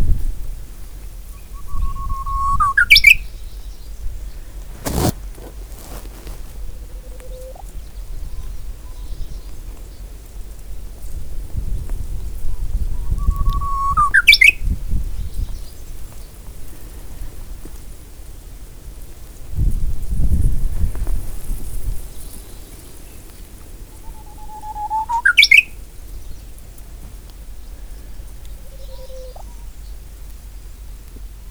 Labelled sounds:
Manchurian Bush Warbler (Horornis canturians)
- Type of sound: song